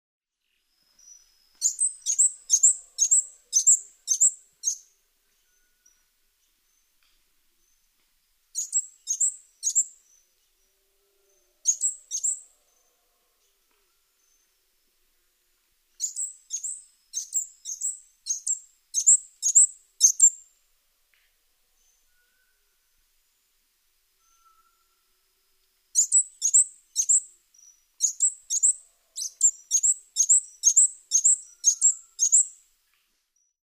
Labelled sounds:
White-bellied Emerald (Chlorestes candida)
- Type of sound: song
- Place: PN Yaxhá, Petén, Guatemala
- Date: 2024-02-20 17:00